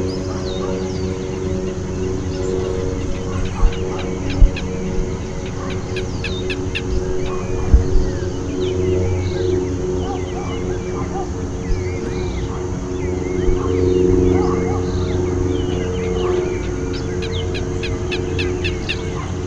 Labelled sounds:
Southern Lapwing (Vanellus chilensis)